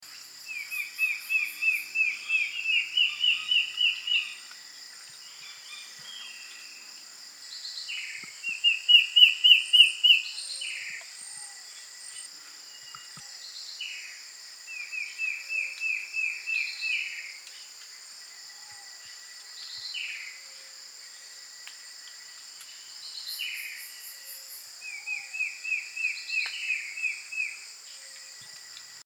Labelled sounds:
Black-headed Antbird (Percnostola rufifrons)
- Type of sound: song
- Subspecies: minor
- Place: Pueblo Nuevo, Mitú, Colombia
- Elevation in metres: 200
- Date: 2014-02-17